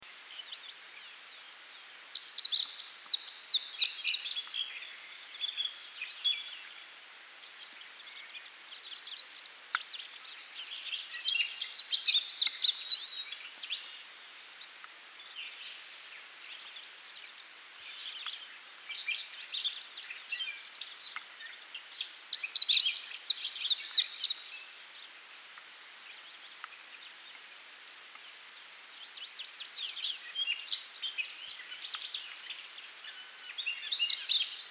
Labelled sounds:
Two-barred Warbler (Phylloscopus plumbeitarsus)
- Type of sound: song
- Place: Mungunmorit, Töv (not exact location), Mongolia
- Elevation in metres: 1600
- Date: 2017-06-08 08:18